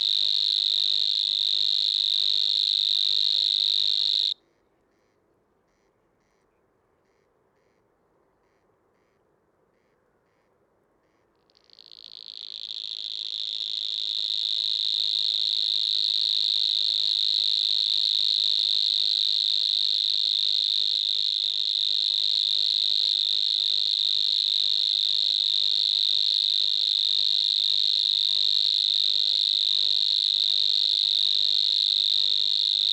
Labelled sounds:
Savi's Warbler (Locustella luscinioides)
- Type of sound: song